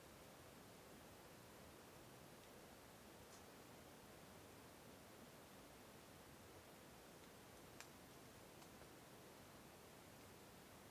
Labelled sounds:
Song Thrush (Turdus philomelos)